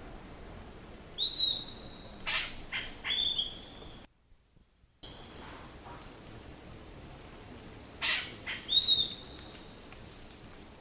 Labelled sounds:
Piratic Flycatcher (Legatus leucophaius)